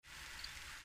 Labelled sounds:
Lapland Longspur (Calcarius lapponicus)
- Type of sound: flight call
- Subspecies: lapponicus
- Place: Suwałki, Poland
- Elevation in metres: 270
- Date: 2016-10-28 10:30